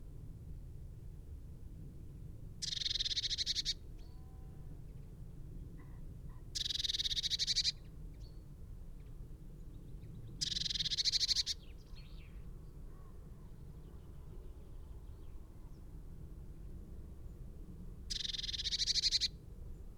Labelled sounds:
Eurasian Blue Tit (Cyanistes caeruleus)
- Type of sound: call
- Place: Ryedale District (near West Heslerton), North Yorkshire, England, United Kingdom
- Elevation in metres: 170
- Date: 2016-04-28 07:12
- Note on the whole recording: Blue tit calls ... not filtered ... parabolic ... background noise